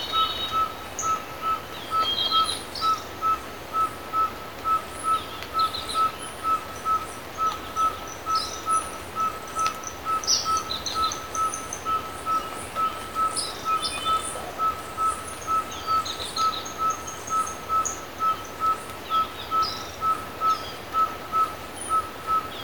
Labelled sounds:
Cloud-forest Pygmy Owl (Glaucidium nubicola)
- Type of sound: song